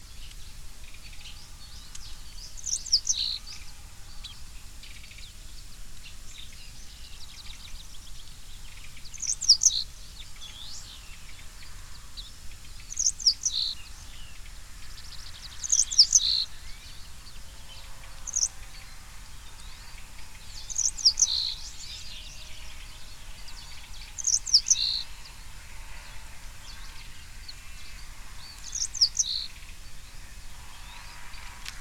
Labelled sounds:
Hellmayr's Pipit (Anthus hellmayri)
- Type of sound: ID certainty 90%. (Archiv. tape 380 side A track 6 seq. A)